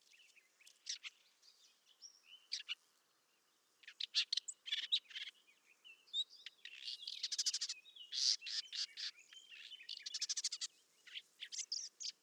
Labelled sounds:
Woodchat Shrike (Lanius senator)